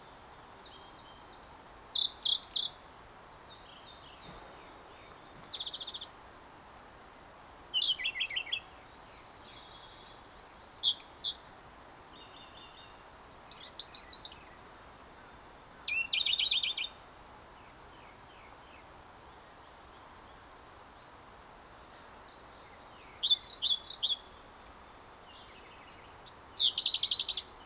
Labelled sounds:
Siberian Blue Robin (Larvivora cyane)
- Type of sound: song